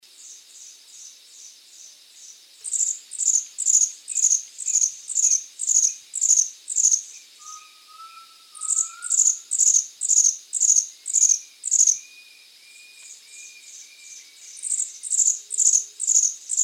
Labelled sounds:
Glittering-throated Emerald (Chionomesa fimbriata)
- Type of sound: dawn song
- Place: Rio Sucuriú, Três Lagoas, Mato Grosso do Sul, Brazil
- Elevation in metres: 290
- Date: 2019-07-22 5:40
- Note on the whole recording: DCB 762-8